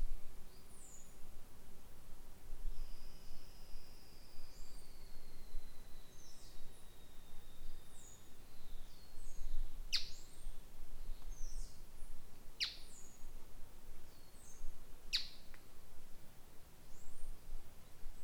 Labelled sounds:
Ash-colored Tapaculo (Myornis senilis)